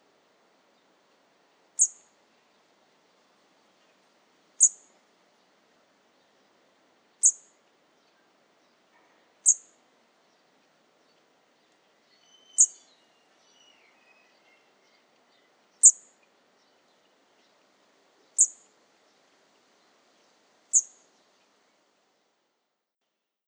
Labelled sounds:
Hawfinch (Coccothraustes coccothraustes)
- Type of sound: call